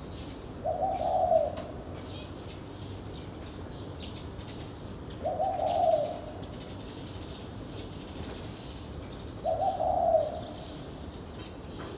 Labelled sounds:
Spotted Dove (Spilopelia chinensis)
- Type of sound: song